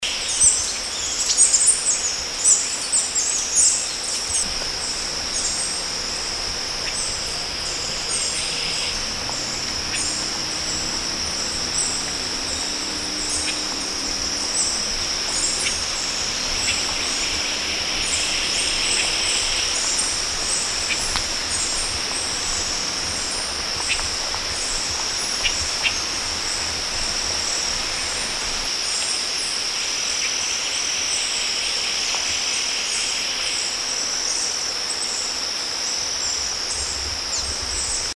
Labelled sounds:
African Dusky Flycatcher (Muscicapa adusta)
- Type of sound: song
- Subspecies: poensis
- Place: Lake Awing, Bamenda Highlands, Cameroon
- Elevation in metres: 2100
- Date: 2012-04-06
- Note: Several birds singing in the canopy, was nothing then all the birds began singing at once